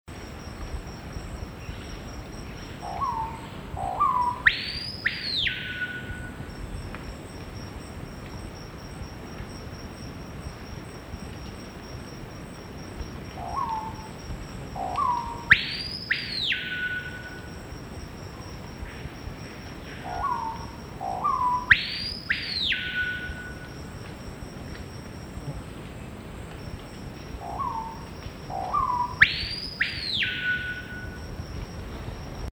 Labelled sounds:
Screaming Piha (Lipaugus vociferans)
- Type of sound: song
- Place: Sucumbíos: Garzacocha, Ecuador
- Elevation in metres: 190
- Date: 2007-10-06